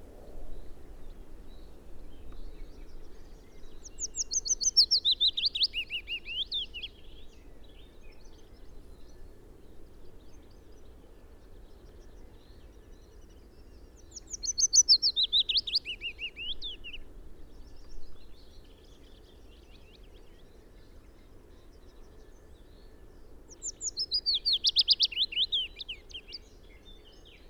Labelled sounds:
Willow Warbler (Phylloscopus trochilus)
- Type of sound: song